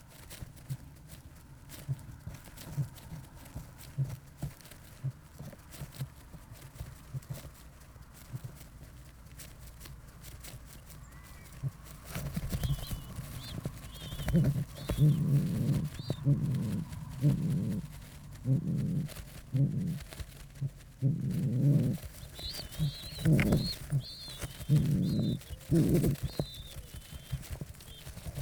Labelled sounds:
Stock Dove (Columba oenas)
- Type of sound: call, hatchling or nestling
- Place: Hessay, York, England, United Kingdom
- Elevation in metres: 20
- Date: 2022-08-08 12:30